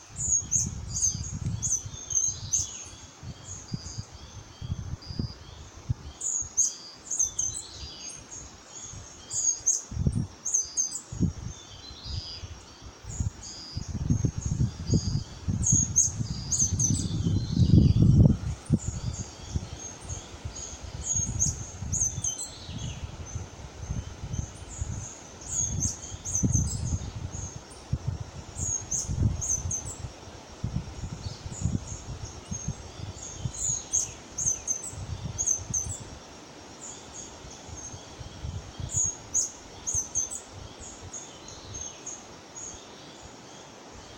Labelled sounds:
Rufous-tailed Hummingbird (Amazilia tzacatl)
- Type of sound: dawn song
- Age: adult
- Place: El Valle de Antón, Coclé Province, Panama
- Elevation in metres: 600
- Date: 2021-02-07 06:55
- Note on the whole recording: Perched and singing dawn songs on a windy morning